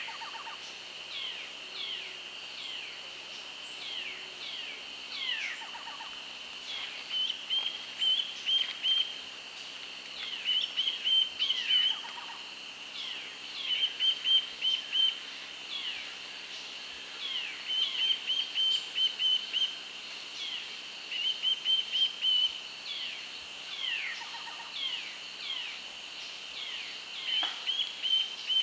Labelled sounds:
Tiny Hawk (Accipiter superciliosus)